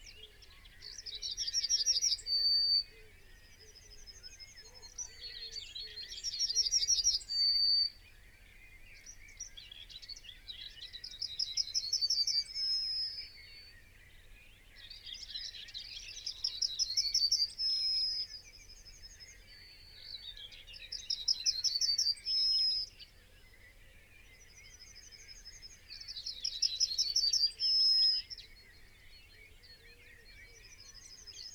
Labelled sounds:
Yellowhammer (Emberiza citrinella)
- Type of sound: song
- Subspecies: citrinella
- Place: Ryedale District, (near Helperthorpe), North Yorkshire, England, United Kingdom
- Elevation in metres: 80
- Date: 2019-05-12 04:40
- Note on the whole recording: Yellowhammer song ... not filtered ... lavalier mics clipped to twigs ... background noise ... taken from extended recording